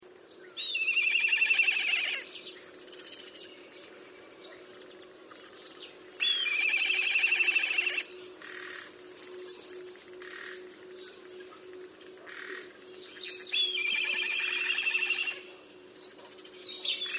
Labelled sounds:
Black Kite (Milvus migrans)
- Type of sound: call
- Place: Torres de Segre, Segrià, Catalunya, Spain
- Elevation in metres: 120
- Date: 2022-08-01 09:00